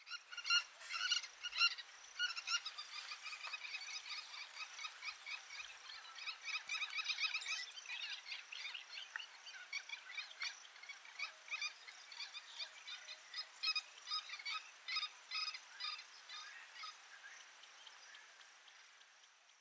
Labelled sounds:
Black-headed Lapwing (Vanellus tectus)
- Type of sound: call
- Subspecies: tectus
- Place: Réserve naturelle communautaire de Palmarin, Fatick, Senegal
- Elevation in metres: 5
- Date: 2016-01-29 18:30
- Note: Several birds calling at dusk while flying around